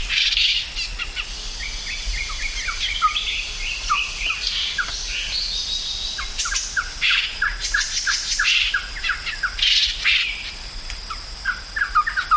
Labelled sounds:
Grey-cheeked Tit-Babbler (Mixornis flavicollis)